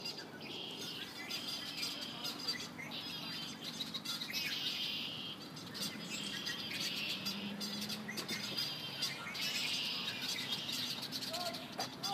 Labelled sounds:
Red-winged Blackbird (Agelaius phoeniceus)